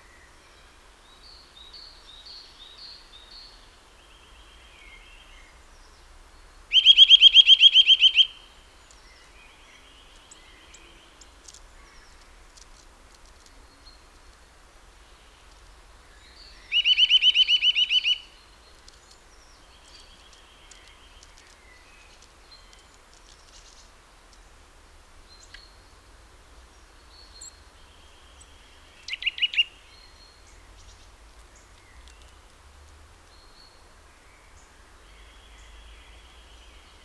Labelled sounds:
Eurasian Nuthatch (Sitta europaea)
- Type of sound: song